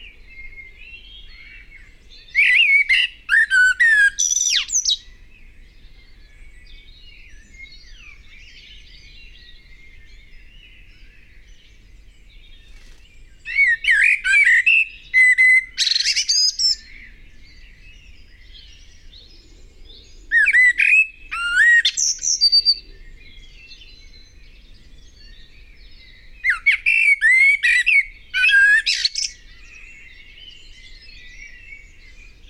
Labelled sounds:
Common Blackbird (Turdus merula)
- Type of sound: song